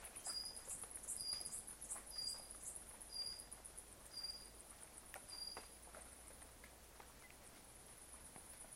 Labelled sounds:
Chestnut-naped Antpitta (Grallaria nuchalis)
- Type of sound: call
- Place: Torres San Francisco, San Francisco, Putumayo, Colombia
- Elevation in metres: 2823
- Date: 2011-08-03 17:51
- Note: Natural vocalisation. Distance to mic. 15m. Missed first two notes, although call sequence typically 6-7 notes, this indiv did 8-9